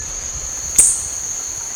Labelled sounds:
Slate-colored Grosbeak (Saltator grossus)
- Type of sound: call
- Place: Rio Grande area, Bolivar, Venezuela
- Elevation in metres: 100
- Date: 1994-02-13
- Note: ID certainty 100%. (Archiv. tape 7 side A track 32 seq. B)